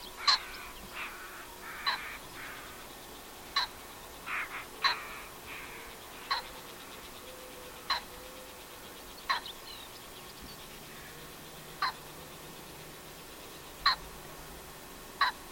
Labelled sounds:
Common Pheasant (Phasianus colchicus)
- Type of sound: call
- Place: Xining, Qinghai, China
- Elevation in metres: 2600
- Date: 2014-07-01 16:00